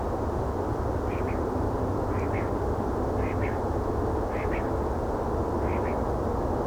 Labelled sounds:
Common Quail (Coturnix coturnix)
- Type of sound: nocturnal flight call
- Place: Forêt de Sénart (near Montgeron), Essonne, Île-de-France, France
- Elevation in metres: 90
- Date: 2021-04-22 23:25